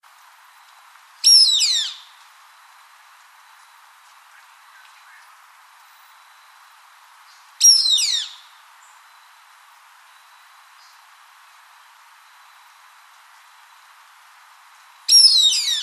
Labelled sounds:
White-rumped Hawk (Parabuteo leucorrhous)
- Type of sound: call
- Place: Hotel do Ype, Itatiaia NP, Rio de Janeiro state, Brazil
- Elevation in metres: 1100
- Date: 2016-08-28 17:00
- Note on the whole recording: perched bird, agitated calls